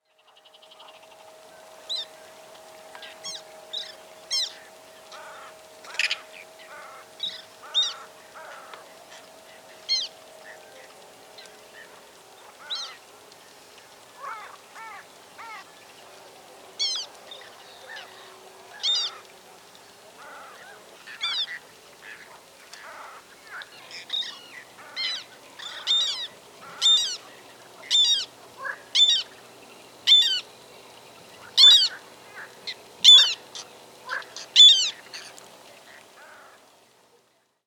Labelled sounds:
Black Tern (Chlidonias niger)
- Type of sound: call, flight call
- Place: Poroszló, Füzesabony District, Heves County, Hungary
- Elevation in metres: 80
- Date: 2021-07-12 7:18